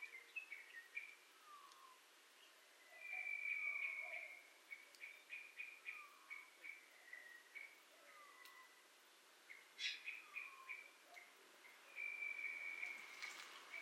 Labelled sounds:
Montezuma Quail (Cyrtonyx montezumae)